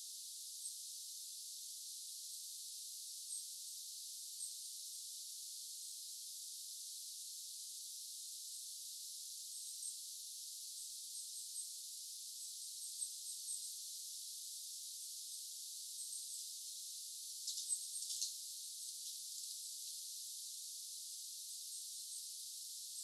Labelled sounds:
Goldcrest (Regulus regulus)
- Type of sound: call